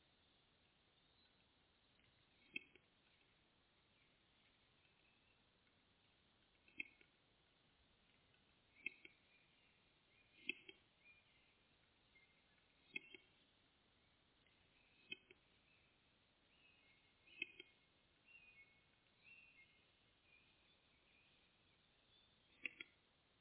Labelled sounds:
Western Capercaillie (Tetrao urogallus)
- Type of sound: song